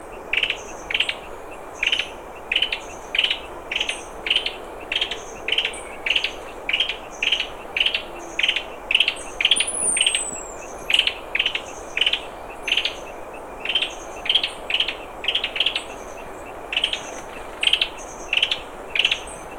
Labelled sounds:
Grey-breasted Wood Wren (Henicorhina leucophrys)
- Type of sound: call
- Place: Páramo del Zumbador, Tachira 2500 -, Venezuela
- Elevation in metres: 2700
- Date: 1996-12-17 09:00